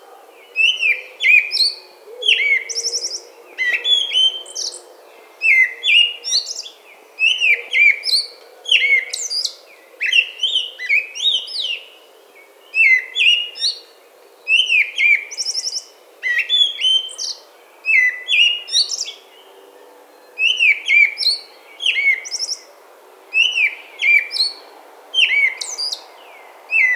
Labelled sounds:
Great Thrush (Turdus fuscater)
- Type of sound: song
- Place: Puembo, Distrito Metropolitano de Quito, Pichincha, Ecuador
- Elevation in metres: 2500
- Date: 2017-10-07 04:30